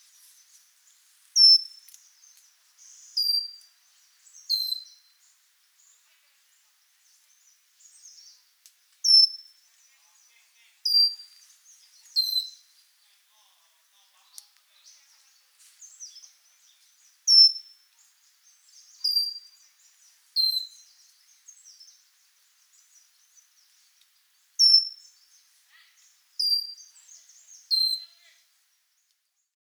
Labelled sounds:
Pygmy Cupwing (Pnoepyga pusilla)